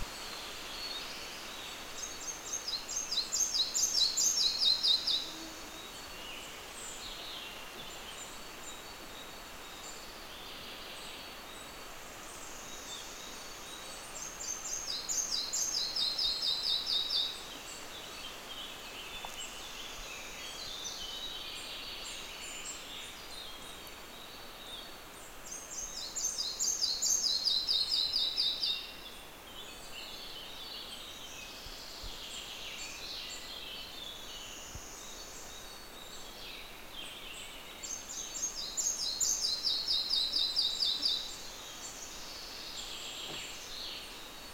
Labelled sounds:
Red-breasted Flycatcher (Ficedula parva)
- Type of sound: song
- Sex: male
- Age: adult
- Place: Dubrava, Brescki rajon, Brest Region, Belarus
- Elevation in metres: 160
- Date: 2022-06-11 07:27
- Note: Hi. There's a mystery for me